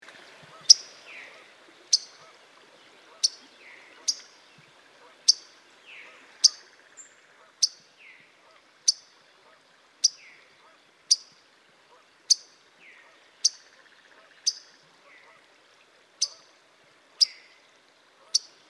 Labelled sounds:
Northern Waterthrush (Parkesia noveboracensis)
- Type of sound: call, song
- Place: Wild River State Park, Chisago County, Minnesota, United States
- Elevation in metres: 260
- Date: 2014-05-11 05:39
- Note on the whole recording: Calls for the first minute and then switches to song around 0:59. Within dense riverside vegetation. Recorded with Sony PCM-M10 and parabolic reflector. Light filtering of lower frequencies